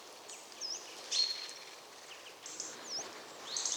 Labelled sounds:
Coal Tit (Periparus ater)
- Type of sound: call
- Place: Gambaiseuil, Yvelines, Île-de-France, France
- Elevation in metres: 150
- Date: 2021-10-10 08:30